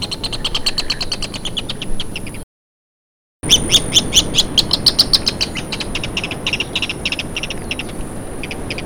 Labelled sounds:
Northern Jacana (Jacana spinosa)
- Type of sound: call
- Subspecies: spinosa
- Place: Palo Grande, Alanje, Provincia de Chiriquí, Panama
- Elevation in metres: 0
- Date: 2018-06-30 11:09
- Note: Two cuts of an individual male. Responded to playback, sexed by differences in size and shape from associating females. Heavily vegetated drainage canal